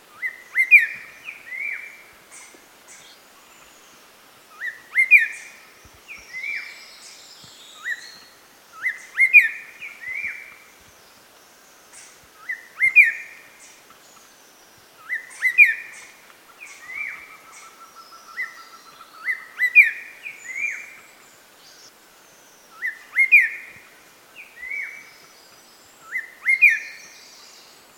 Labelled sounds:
Black-headed Shrike-babbler (Pteruthius rufiventer)
- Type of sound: song